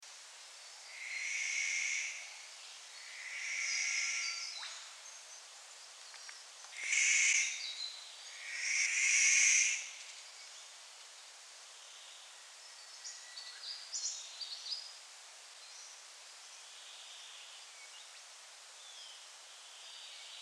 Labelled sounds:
Paradise Riflebird (Ptiloris paradiseus)
- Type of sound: call
- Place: Lamington National Park (near O'reilly), Queensland, Australia
- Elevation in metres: 900
- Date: 1992-12-03 07:05